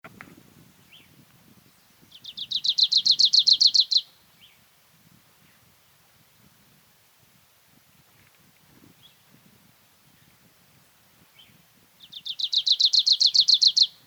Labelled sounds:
Grace's Warbler (Setophaga graciae)
- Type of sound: song
- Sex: male
- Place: Dayton, Lyon County, Nevada, United States
- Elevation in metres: 1800
- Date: 2019-05-28 10:30
- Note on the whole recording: Response to playback of its own song, about 20ft away in Pinyon-juniper forest